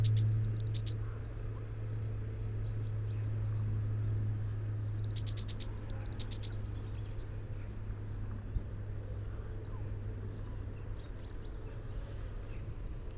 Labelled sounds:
Eurasian Blue Tit (Cyanistes caeruleus)
- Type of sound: call
- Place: Ryedale District (near Helperthorpe), North Yorkshire, England, United Kingdom
- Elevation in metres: 80
- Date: 2018-02-01 07:34